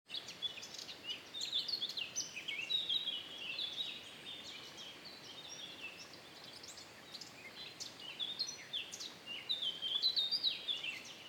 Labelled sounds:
Eurasian Blackcap (Sylvia atricapilla)
- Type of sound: song
- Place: San Giovanni in Fiore, Province of Cosenza, Calabria, Italy
- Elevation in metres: 1200
- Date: 2023-05-24 15:30